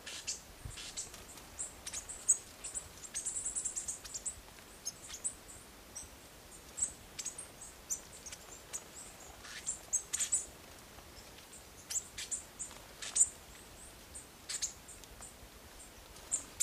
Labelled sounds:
Black-headed Hemispingus (Pseudospingus verticalis)